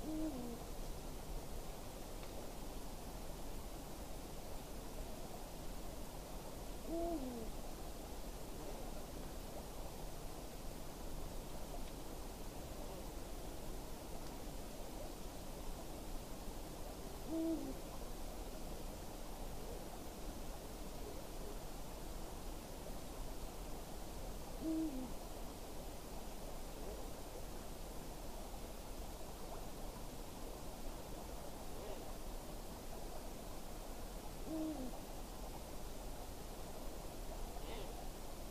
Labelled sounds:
Eurasian Eagle-Owl (Bubo bubo)